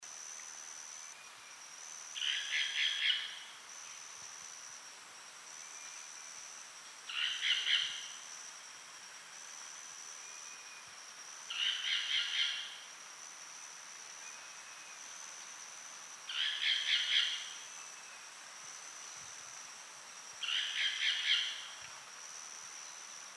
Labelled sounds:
Pernambuco Foliage-gleaner (Automolus lammi)
- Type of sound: song
- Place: Estação Ecológica de Murici, Murici, Alagoas, Brazil
- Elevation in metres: 580
- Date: 2003-09-24 16:20